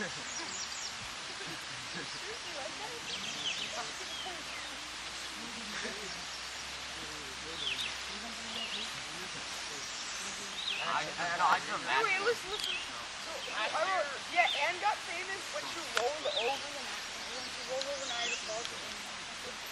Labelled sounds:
Yellow-throated Vireo (Vireo flavifrons)
- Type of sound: song